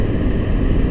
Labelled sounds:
European Pied Flycatcher (Ficedula hypoleuca)
- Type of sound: nocturnal flight call
- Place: Pinneberg (near Elmshorn), Schleswig-Holstein, Germany
- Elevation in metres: 10
- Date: 2019-08-30 02:00